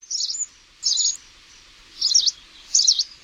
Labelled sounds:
Green Warbler (Phylloscopus nitidus)
- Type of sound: call
- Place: İkizdere, Rize, Turkey
- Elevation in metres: 550
- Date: 2007-05-26 07:00